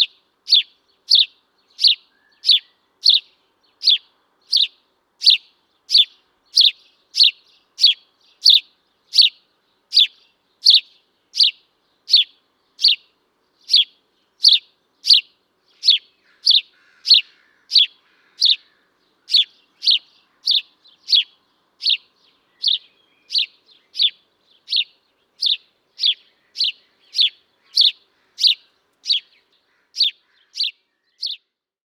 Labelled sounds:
House Sparrow (Passer domesticus)
- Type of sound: song